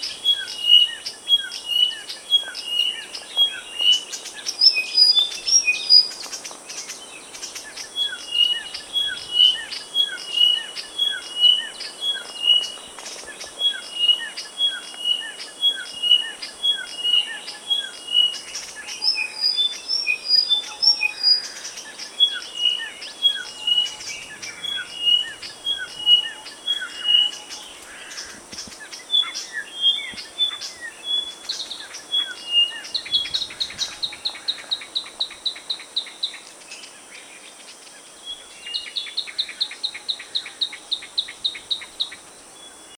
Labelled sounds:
Black-lored Cisticola (Cisticola nigriloris)
- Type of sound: song